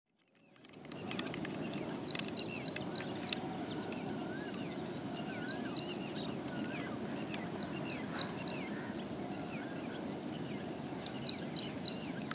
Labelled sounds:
Ashy Prinia (Prinia socialis)
- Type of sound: song
- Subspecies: stewarti
- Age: adult
- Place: Timbi Lake, Vadodara, Gujarat, India
- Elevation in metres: 40
- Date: 2021-06-10 07:01
- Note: The bird was observed singing for almost 2-3 minutes on an electric wire